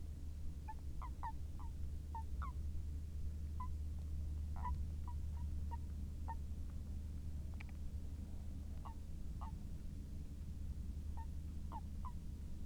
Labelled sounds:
Common Toad (Bufo bufo)
- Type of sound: advertisement call